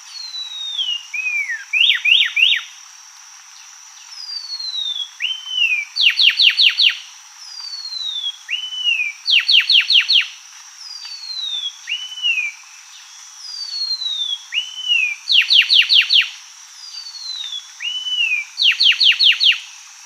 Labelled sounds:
Coraya Wren (Pheugopedius coraya)
- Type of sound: song